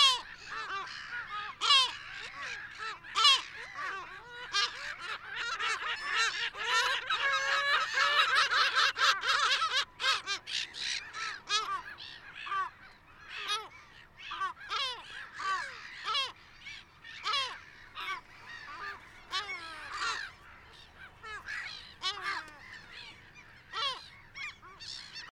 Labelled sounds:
Lesser Black-backed Gull (Larus fuscus)
- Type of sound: call